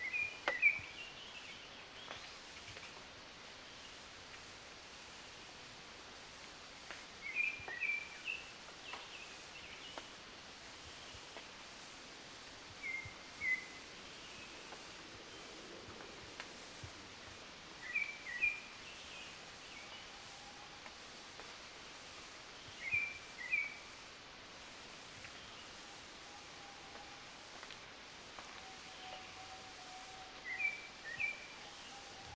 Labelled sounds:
Red-crowned Ant Tanager (Habia rubica)
- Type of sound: song